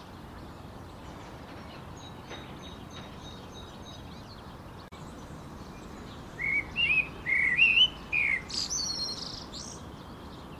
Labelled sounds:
Common Blackbird (Turdus merula)
- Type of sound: song